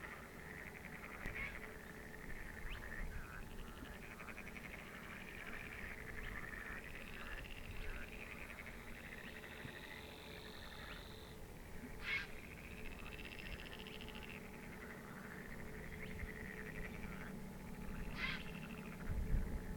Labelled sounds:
Grey Heron (Ardea cinerea)
- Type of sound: flight call
- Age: adult
- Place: Arrondissement d'Abbeville (near Noyelles-sur-Mer), Somme, Hauts-de-France, France
- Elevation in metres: 0
- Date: 2021-06-23 02:02